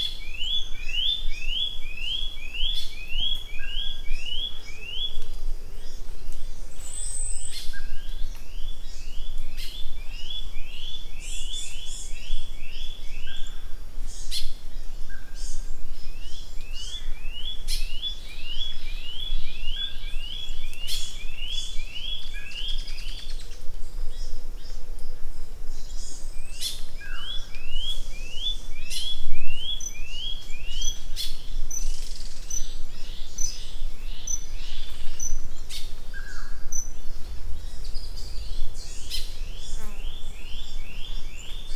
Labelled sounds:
Scrub Greenlet (Hylophilus flavipes)
- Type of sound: song